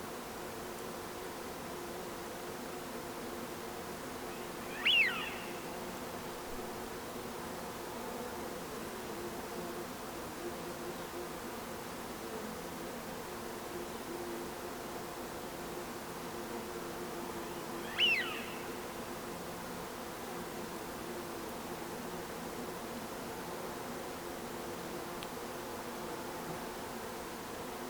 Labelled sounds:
Eurasian Wigeon (Mareca penelope)
- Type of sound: song